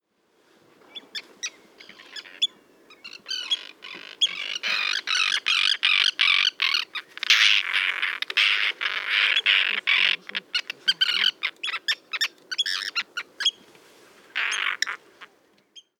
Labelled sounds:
Common Tern (Sterna hirundo)
- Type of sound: alarm call, call, flight call
- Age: adult
- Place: Skjelsviksjøen, Bindal Municipality, Nordland, Norway
- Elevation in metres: 0
- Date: 2021-06-03 19:05